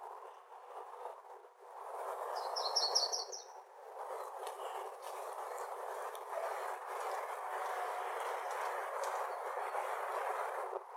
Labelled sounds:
Yellowhammer (Emberiza citrinella)